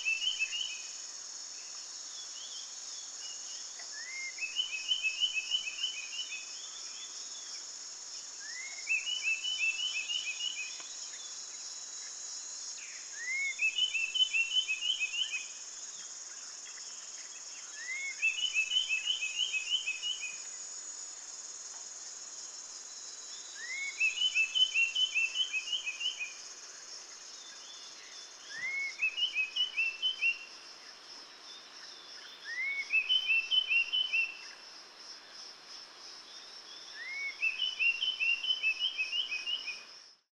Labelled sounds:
White-browed Scrub Robin (Cercotrichas leucophrys)
- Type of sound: song